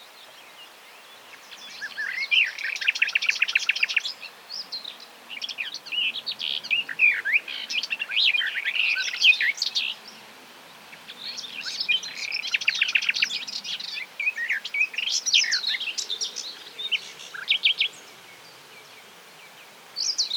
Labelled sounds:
Garden Warbler (Sylvia borin)
- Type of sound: song